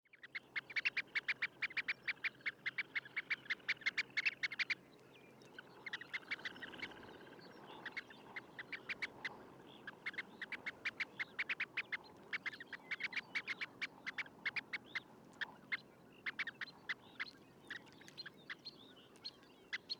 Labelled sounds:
Red Phalarope (Phalaropus fulicarius)
- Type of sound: call, song
- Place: Barrow, North Slope Borough, Alaska, United States
- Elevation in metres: 0
- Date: 2017-06-14 08:45